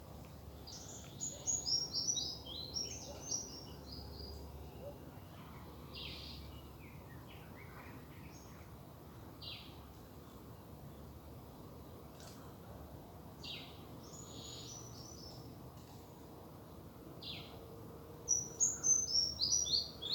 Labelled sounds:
Arafura Fantail (Rhipidura dryas)
- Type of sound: song
- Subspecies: dryas
- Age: adult
- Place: Moth Block (Casuarina Coastal Reserve Land Care Group) (near Tiwi), Darwin Municipality, Northern Territory, Australia
- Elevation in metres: 10
- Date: 2021-09-03 08:42